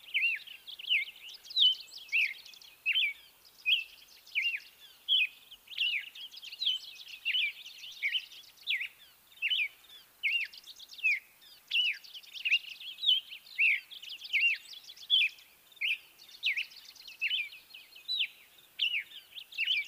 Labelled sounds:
Hepatic Tanager (Piranga hepatica)
- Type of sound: song